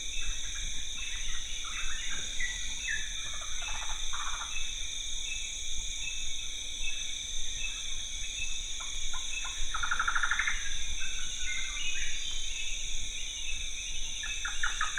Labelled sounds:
Western Nicator (Nicator chloris)
- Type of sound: call